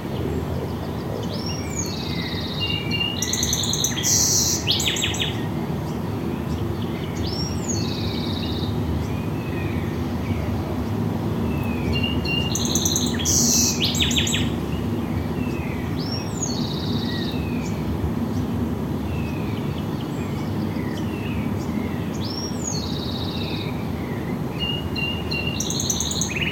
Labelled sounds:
Song Sparrow (Melospiza melodia)
- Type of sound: song